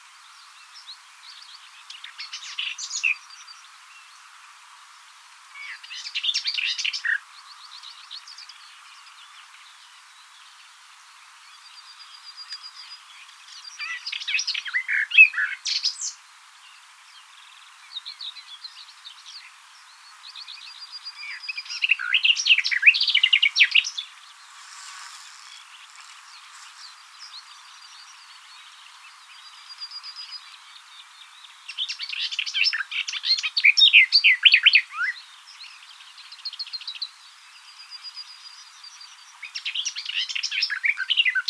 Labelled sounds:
Barred Warbler (Curruca nisoria)
- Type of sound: song